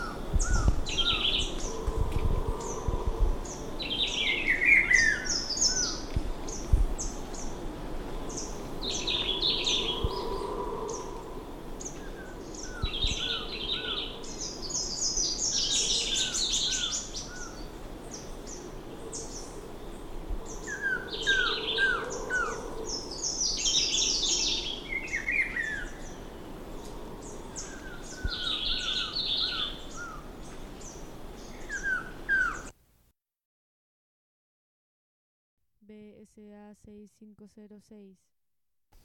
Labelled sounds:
Black-billed Peppershrike (Cyclarhis nigrirostris)